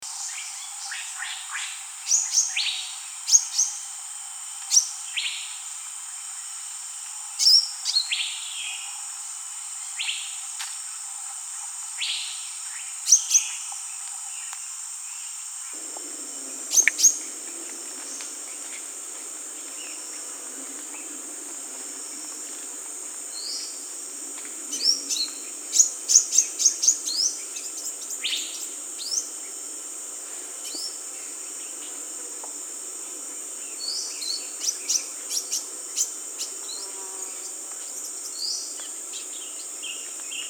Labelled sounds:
Plain Sunbird (Anthreptes simplex)
- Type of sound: call
- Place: Johor, Panti Forest Reserve, Bunker Trail, c.1km, Malaysia
- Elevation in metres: 30
- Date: 2012-12-03 09:40